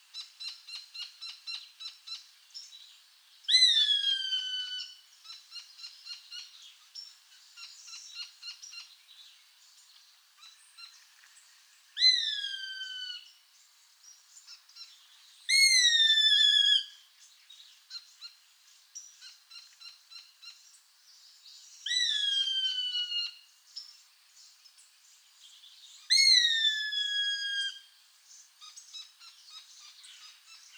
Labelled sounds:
Grey Hawk (Buteo plagiatus)
- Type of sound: call